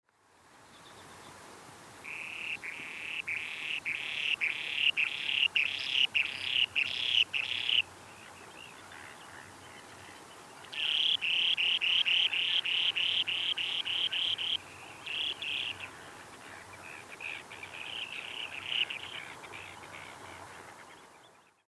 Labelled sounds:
Spoon-billed Sandpiper (Calidris pygmaea)
- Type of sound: song
- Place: Beringovsky Coast, Anadyrsky District, Chukotskiy, Russian Federation
- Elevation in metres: 20
- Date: 2019-06-12 05:30
- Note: Male singing while circling on hovering wings over his territory with female, close to a neighbouring pair. Egg-laying period. Telinga with 2 DPA 4060 to Mixpre-3